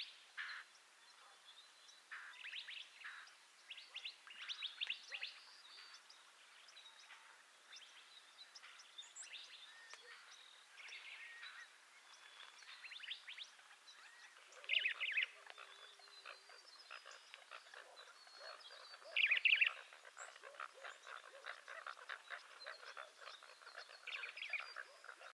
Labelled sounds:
Curve-billed Thrasher (Toxostoma curvirostre)
- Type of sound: call